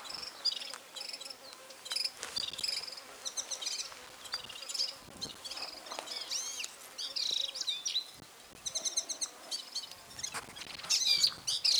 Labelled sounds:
Syrian Serin (Serinus syriacus)
- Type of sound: song
- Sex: male
- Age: adult
- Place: Al-Qadisiya, Bsaira District, Tafilah Governorate, Jordan
- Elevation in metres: 1300
- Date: 2023-04-06 15:30